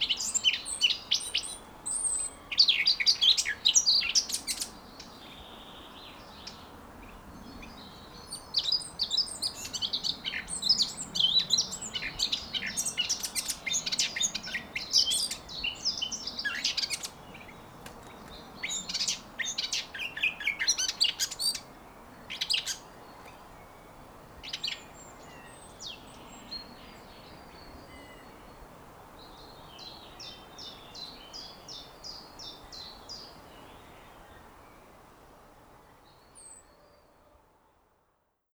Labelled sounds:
Eurasian Blackcap (Sylvia atricapilla)
- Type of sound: subsong